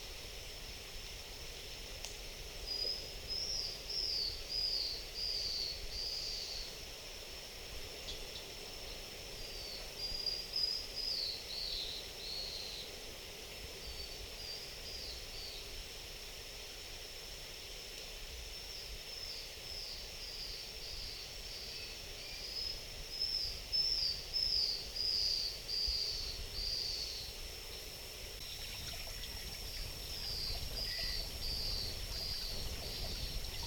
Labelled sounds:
Scaled Antbird (Drymophila squamata)
- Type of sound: Song